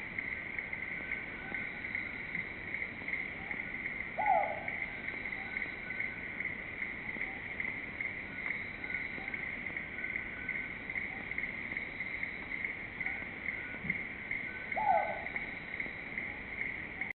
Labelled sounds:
Collared Scops Owl (Otus lettia)
- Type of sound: song